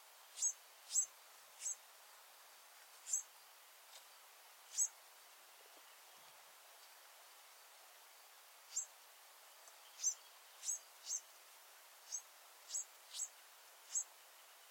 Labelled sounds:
Bewick's Wren (Thryomanes bewickii)